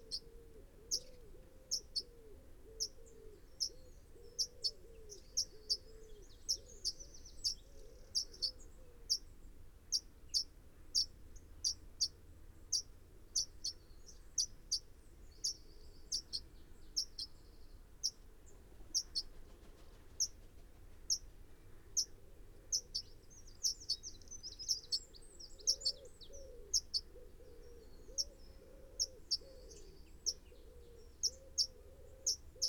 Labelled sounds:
Yellowhammer (Emberiza citrinella)
- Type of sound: call